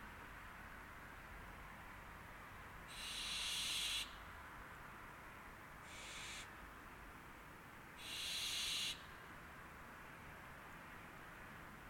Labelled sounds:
Western Barn Owl (Tyto alba)